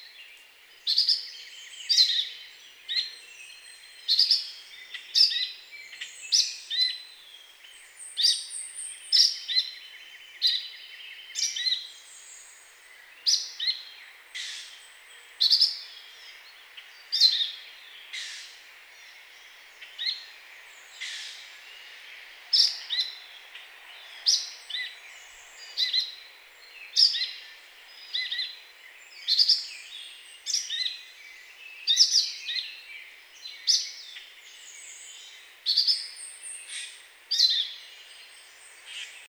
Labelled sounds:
Red-eyed Vireo (Vireo olivaceus)
- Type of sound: song
- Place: Lower Moreland (near Bryn Athyn), Montgomery County, Pennsylvania, United States
- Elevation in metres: 50
- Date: 2015-05-16 09:30
- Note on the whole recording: improved recording of same bird from previous day